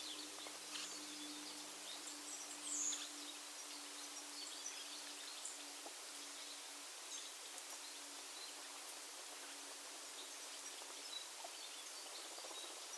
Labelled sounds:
Redwing (Turdus iliacus)
- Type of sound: call